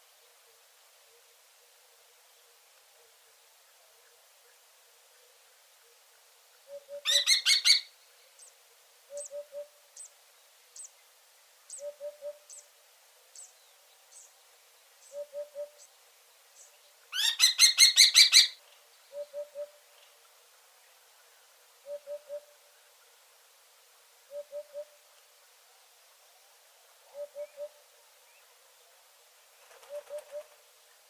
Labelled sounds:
Common Kestrel (Falco tinnunculus)